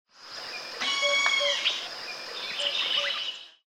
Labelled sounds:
Golden-tailed Woodpecker (Campethera abingoni)